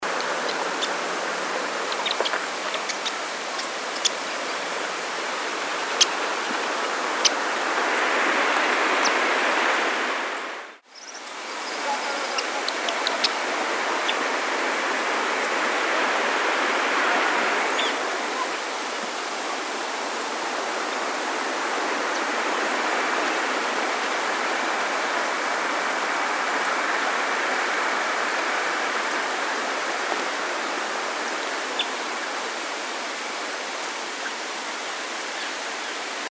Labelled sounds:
Rothschild's Swift (Cypseloides rothschildi)
- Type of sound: call
- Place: Cochabamba: old bridge across Río Mizque, 5.5 km NE Mizque, Bolivia
- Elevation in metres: 1980
- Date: 2023-01-14 19:00
- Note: a few calls from flock of 15 foraging over bridge. Birds identified by Ignacio Areta, who has studied the species